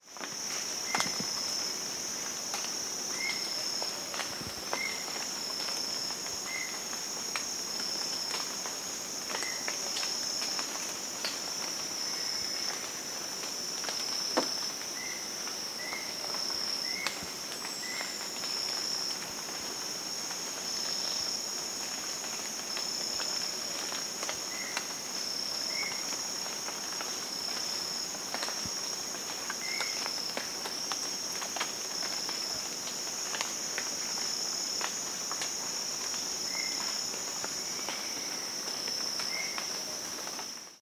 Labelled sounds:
White-fronted Manakin (Lepidothrix serena)
- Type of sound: song
- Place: Cabo Frio camp -- Biological Dynamics of Forest Fragments Project, Brazil
- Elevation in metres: 160
- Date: 2018-07-02 07:25